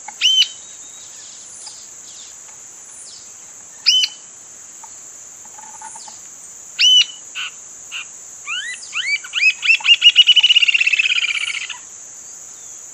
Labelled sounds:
Rufous-tailed Jacamar (Galbula ruficauda)
- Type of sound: song
- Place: Setor Samambaia, mata seca, perto da UFG-Agronomia, Goiânia-Goiás, Brazil
- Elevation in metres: 750
- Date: 2019-05-10 10:13